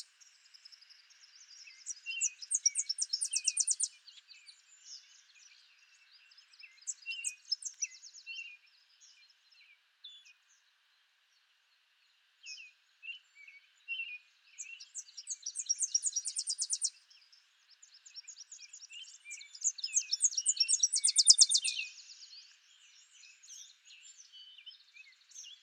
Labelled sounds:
Tennessee Warbler (Leiothlypis peregrina)
- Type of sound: song